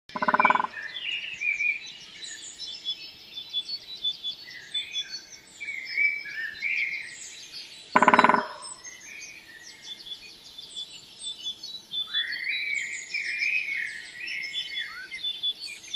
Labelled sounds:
Great Spotted Woodpecker (Dendrocopos major)
- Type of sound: drumming
- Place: Oder-Spree (near Storkow (Mark)), Brandenburg, Germany
- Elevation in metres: 50
- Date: 2018-04-30 05:25